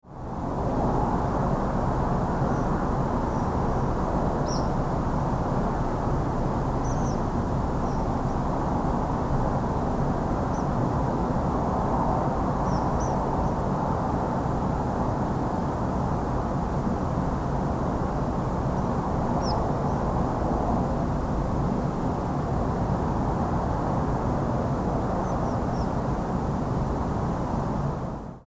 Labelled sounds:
Tree Pipit (Anthus trivialis)
- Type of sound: flight call, nocturnal flight call
- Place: Pihlajamäki, Helsinki, Uusimaa, Finland
- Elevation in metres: 40
- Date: 2019-09-10 23:54